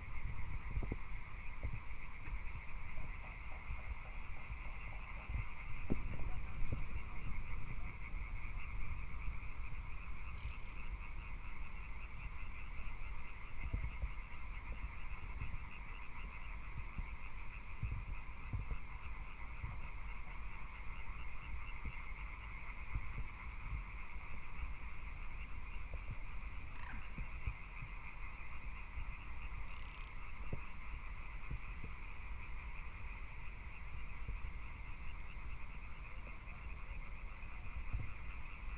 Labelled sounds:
Baillon's Crake (Zapornia pusilla)
- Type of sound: song